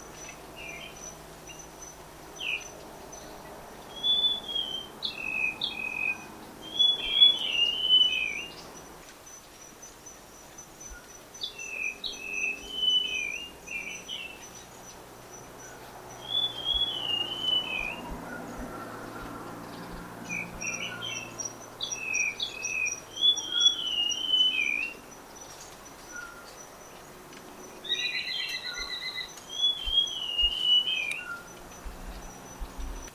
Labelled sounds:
White-tailed Flycatcher (Cyornis concretus)
- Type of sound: song